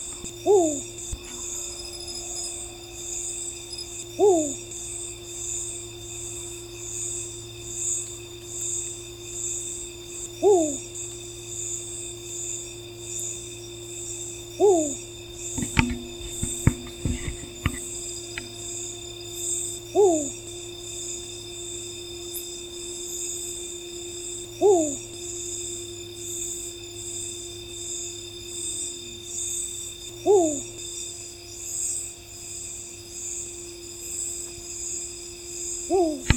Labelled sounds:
Black-banded Owl (Strix huhula)
- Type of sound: call
- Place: Goianápolis Goiás., Brazil
- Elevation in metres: 950
- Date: 2019-05-07 19:00